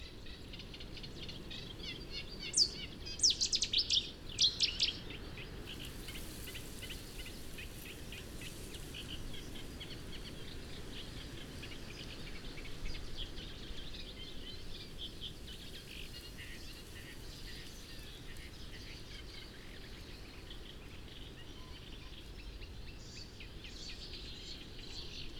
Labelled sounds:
Cetti's Warbler (Cettia cetti)
- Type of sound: song
- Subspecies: cetti
- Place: Mendip District, (near Westhay), Somerset, England, United Kingdom
- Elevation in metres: 0
- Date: 2019-04-28 05:24